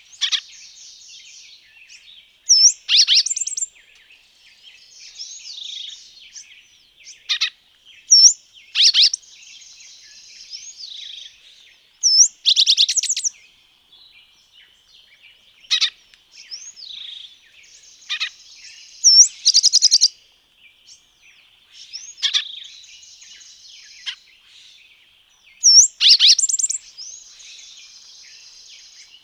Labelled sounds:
Oaxaca Sparrow (Aimophila notosticta)
- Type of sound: dawn song